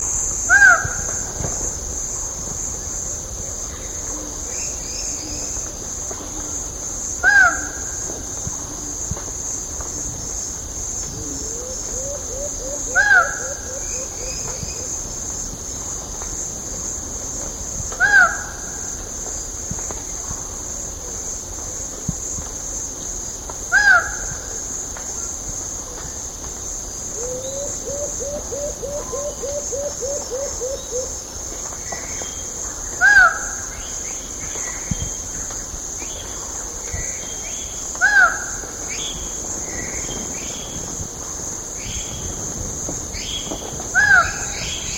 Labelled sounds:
Twelve-wired Bird-of-paradise (Seleucidis melanoleucus)
- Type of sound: song
- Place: Waropen Atas, Papua, Indonesia
- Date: 2007-04-29 06:35